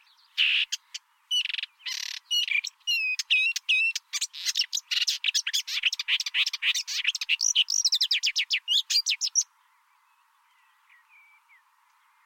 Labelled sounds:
Marsh Warbler (Acrocephalus palustris)
- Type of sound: song